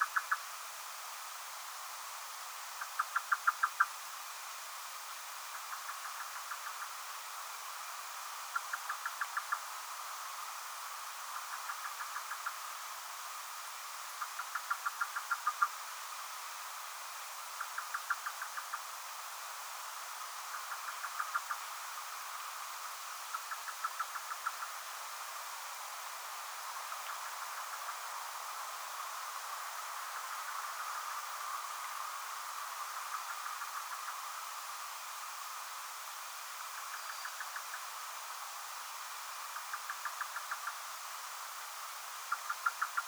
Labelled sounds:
Grey Nightjar (Caprimulgus jotaka)
- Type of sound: song